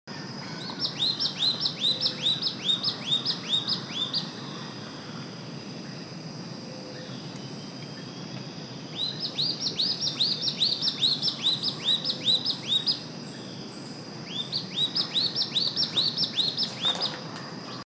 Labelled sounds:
Spot-backed Antbird (Hylophylax naevius)
- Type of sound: call
- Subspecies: inexpectatus
- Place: tambopata jungle lodge, Peru
- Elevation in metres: 200